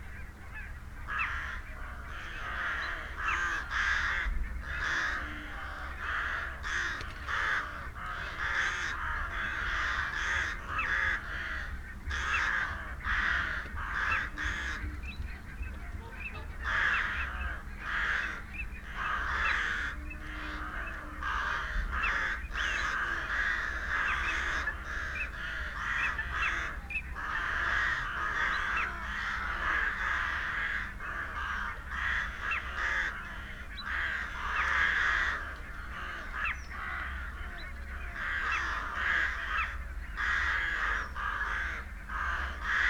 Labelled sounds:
Rook (Corvus frugilegus)